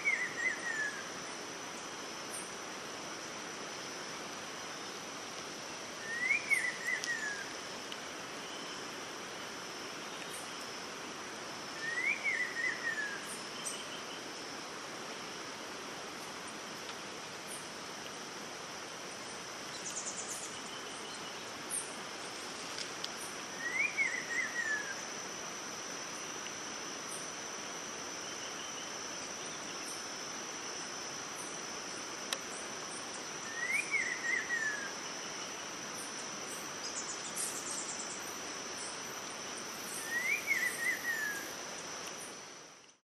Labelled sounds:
Slate-colored Grosbeak (Saltator grossus)
- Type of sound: song